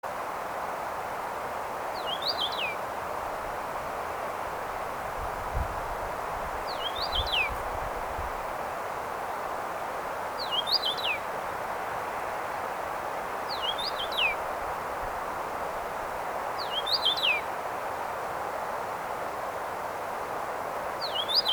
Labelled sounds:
Common Rosefinch (Carpodacus erythrinus)
- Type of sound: song
- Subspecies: grebnitskii
- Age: adult
- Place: Momskiy Natsional'nyy Ulus, Sakha Republic, Russian Federation
- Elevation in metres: 1200
- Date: 2021-06-28 07:00